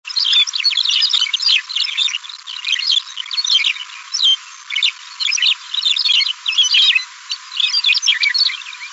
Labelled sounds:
Thick-billed Longspur (Rhynchophanes mccownii)
- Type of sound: song
- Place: Pawnee National Grassland, Colorado, United States
- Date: 1999-07-07